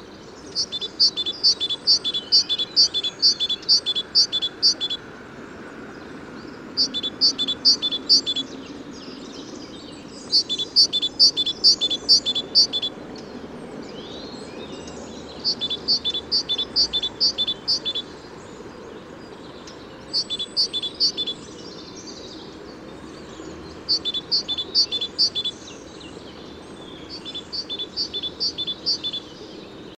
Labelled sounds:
Great Tit (Parus major)
- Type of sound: song